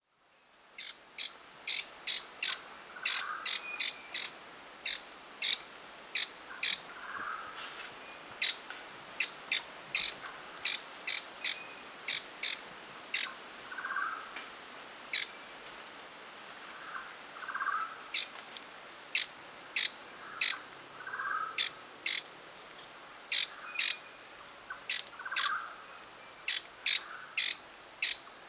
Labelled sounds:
Sunda Bush Warbler (Horornis vulcanius)
- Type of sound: call
- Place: Gunung Alab Tambunan Substation, Crocker Range National Park, Sabah, Malaysia
- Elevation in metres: 1900
- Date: 2017-12-27 09:56